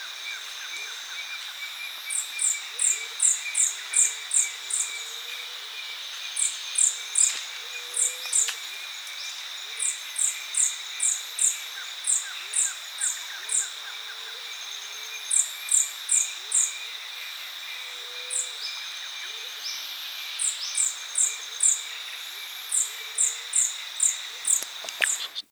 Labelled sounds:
Sapphire-spangled Emerald (Chionomesa lactea)
- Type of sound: song